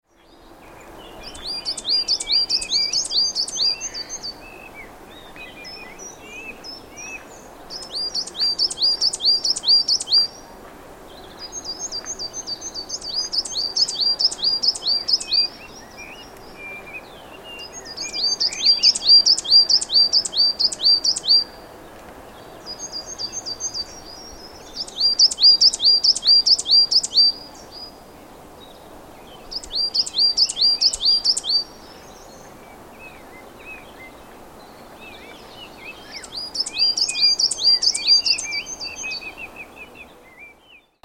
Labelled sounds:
Coal Tit (Periparus ater)
- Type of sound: song
- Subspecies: vieirae
- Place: A Selva Negra, Santiago de Compostela, A Coruña, Galicia, Spain
- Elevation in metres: 340
- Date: 2021-03-29 18:00